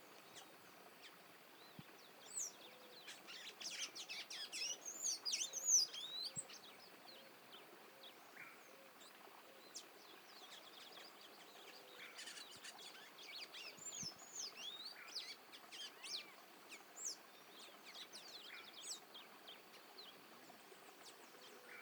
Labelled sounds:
Sayaca Tanager (Thraupis sayaca)
- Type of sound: call